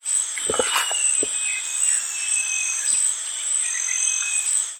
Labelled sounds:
Cinereous Mourner (Laniocera hypopyrra)
- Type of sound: call
- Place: Roura, Montagne des Chevaux, French Guiana
- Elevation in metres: 110
- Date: 2019-06-09 17:00